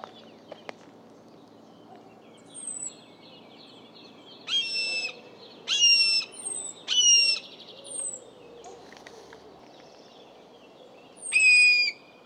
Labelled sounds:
Common Buzzard (Buteo buteo)